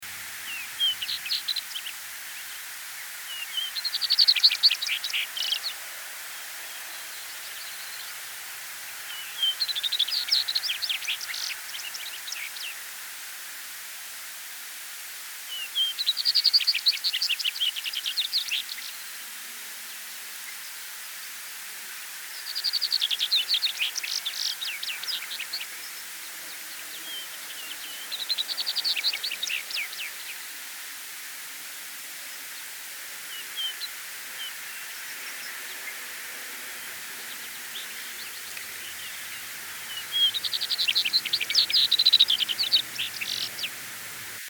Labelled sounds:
Vesper Sparrow (Pooecetes gramineus)
- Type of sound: song
- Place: Gunnison State Wildlife Area, Gunnison County, Colorado, United States
- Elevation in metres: 2400
- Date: 2015-04-20 09:20
- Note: Same bird as XC366653